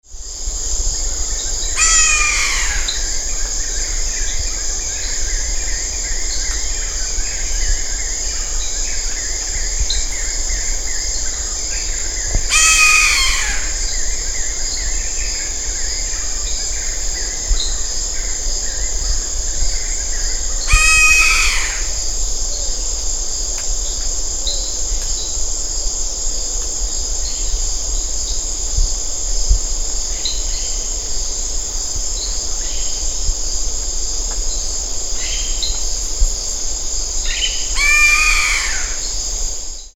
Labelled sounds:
Black Caracara (Daptrius ater)
- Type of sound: call?
- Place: Pantiacolla Lodge, Manu, Madre de Dios, Peru
- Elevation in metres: 450
- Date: 2008-09-13 16:00